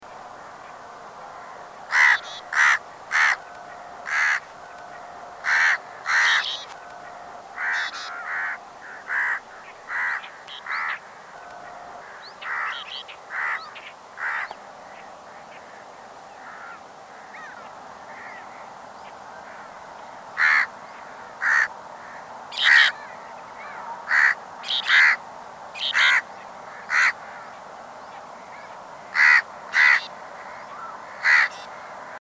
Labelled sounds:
House Crow (Corvus splendens)
- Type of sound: call
- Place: Joharbeeri carcus dumping site, Bikaner, Rajasthan, India
- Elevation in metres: 220
- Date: 2016-01-15 09:15
- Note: Subspecies here possibly zugmayeri